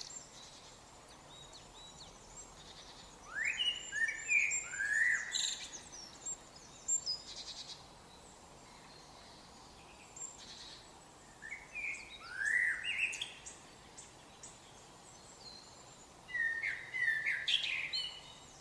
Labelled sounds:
Common Blackbird (Turdus merula)
- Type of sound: song